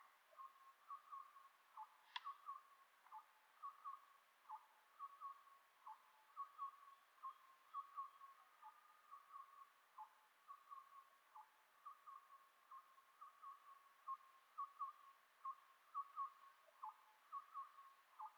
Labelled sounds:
Oriental Scops Owl (Otus sunia)
- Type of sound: song